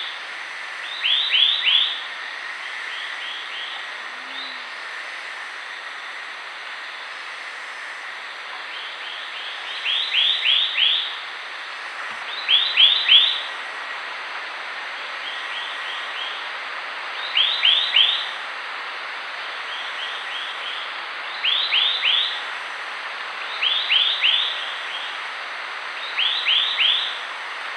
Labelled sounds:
Pale-blue Monarch (Hypothymis puella)